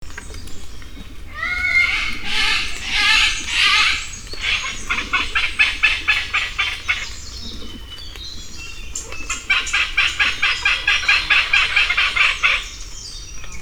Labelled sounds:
Malabar Pied Hornbill (Anthracoceros coronatus)
- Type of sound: call
- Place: Tambdi Surla, Bhagwan Mahaveer Wildlife Sanctuary, Goa, India
- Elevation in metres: 190
- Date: 2013-11-26 07:35